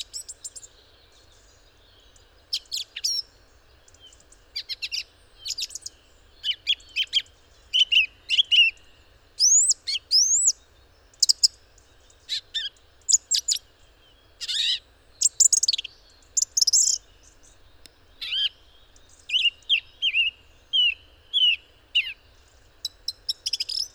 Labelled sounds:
Song Thrush (Turdus philomelos)